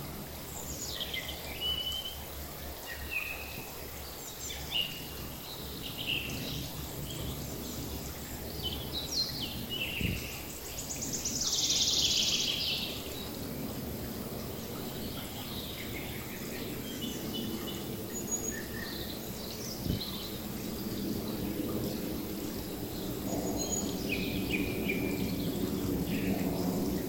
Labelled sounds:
Common Firecrest (Regulus ignicapilla)
- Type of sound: call, song
- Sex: female, male
- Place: Skövde, Skövde Municipality, Västra Götalands län, Sweden
- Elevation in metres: 200
- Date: 2021-05-03 08:30